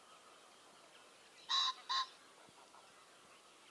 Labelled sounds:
Common Pheasant (Phasianus colchicus)
- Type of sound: call
- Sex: male
- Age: adult
- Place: Lexmond, Vijfheerenlanden, Zuid-Holland, Netherlands
- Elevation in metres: 0
- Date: 2020-04-19 09:45